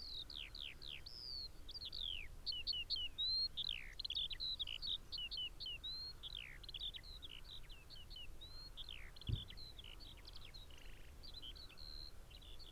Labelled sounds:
Eurasian Skylark (Alauda arvensis)
- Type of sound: song